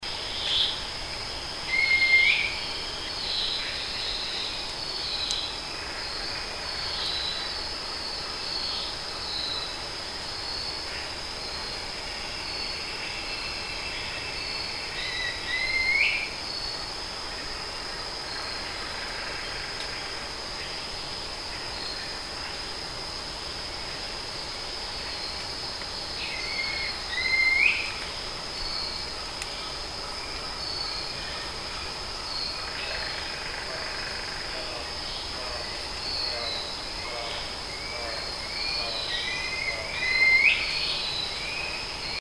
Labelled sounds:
Olivaceous Flatbill (Rhynchocyclus olivaceus)
- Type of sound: song
- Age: adult
- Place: Camacan, Bahia, Brazil
- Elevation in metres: 190
- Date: 2020-08-03 06:30